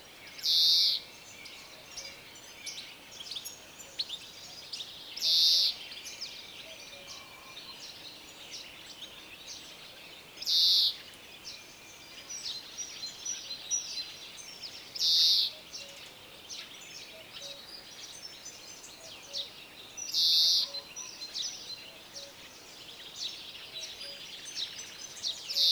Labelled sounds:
European Greenfinch (Chloris chloris)
- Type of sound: song
- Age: adult
- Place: Tiszacsege, Balmazújváros District, Hajdú-Bihar, Hungary
- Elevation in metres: 90
- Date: 2012-05-12 06:15
- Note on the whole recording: Not modified, In the gardens of cottages along the river Tisza